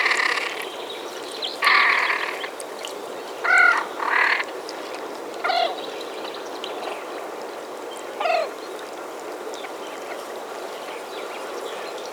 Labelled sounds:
Great Crested Grebe (Podiceps cristatus)
- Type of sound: alarm call, call, song
- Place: Włodawa (near Żłobek), włodawski, lubelskie, Poland
- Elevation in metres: 160
- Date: 2019-03-21 09:00